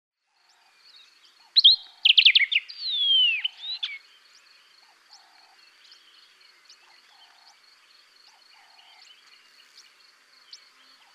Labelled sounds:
Sombre Greenbul (Andropadus importunus)